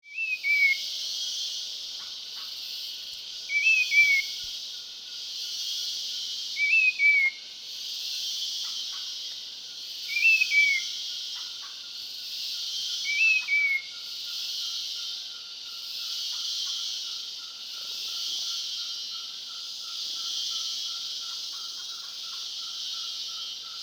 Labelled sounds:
White-breasted Wood Wren (Henicorhina leucosticta)
- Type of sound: song
- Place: Parque Eco-Arqueológico Los Naranjos, Santa Cruz de Yojoa, Cortés, Honduras
- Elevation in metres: 650
- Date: 2016-08-24 08:48